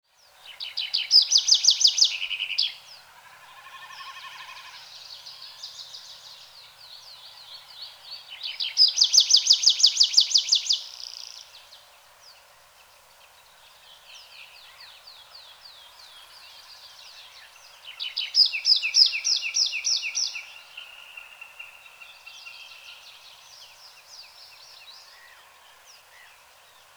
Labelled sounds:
Tree Pipit (Anthus trivialis)
- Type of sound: song
- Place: Hornborgasjön, Västra Götaland, Sweden
- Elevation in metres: 120
- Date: 1966-05-10 00:00